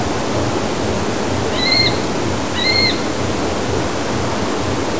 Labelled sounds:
Little Grebe (Tachybaptus ruficollis)
- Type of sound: flight call
- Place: Amersfoort, Amersfoort, Utrecht, Netherlands
- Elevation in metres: 10
- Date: 2017-04-16 03:20